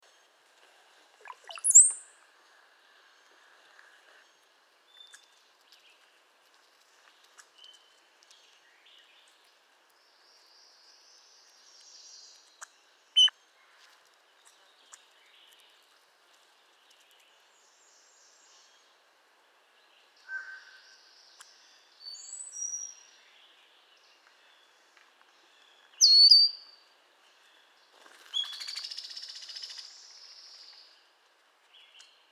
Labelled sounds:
Brown-headed Cowbird (Molothrus ater)
- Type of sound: call, song
- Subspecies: ater
- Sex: female, male
- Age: adult
- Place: Pulltite Campground, Ozark National Scenic Riverways, Missouri, United States
- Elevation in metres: 240
- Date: 2023-05-21 13:37
- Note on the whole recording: multiple males and females feeding on the ground around the campground; interval sh [somehow lost part of annotation] females perched 7 m up after feeding on the ground), includes soft chek calls at 2:13 and several after 4:14